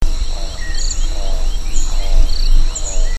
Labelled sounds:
Gould's Toucanet (Selenidera gouldii)
- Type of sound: song
- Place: Mata da Sapucaia - Assentamento Costa Rica, Wanderlandia, Tocantins, Brazil
- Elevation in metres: 270
- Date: 2009-10-07